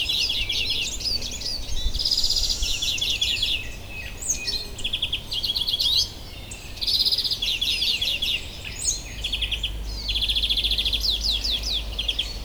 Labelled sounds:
European Greenfinch (Chloris chloris)